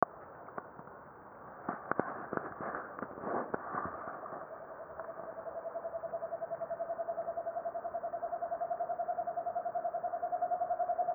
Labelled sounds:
Yungas Screech Owl (Megascops hoyi)
- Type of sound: call
- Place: San Lorenzo, Capital, Salta, Argentina
- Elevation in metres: 2030
- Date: 2017-09-29 18:00
- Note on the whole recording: Recorded at 1705 meters altitude in Reserva Municipal Yungas de San Lorenzo, after searching for more than an hour for its call. Unfortunately, the Owl is sitting about 6 meters above ground in a tree with an automated water intake tank and hose below. The intake tank turned out a few times while recording. This site is a half-hour hike from the Selva Montana Lodge in San Lorenzo, Argentina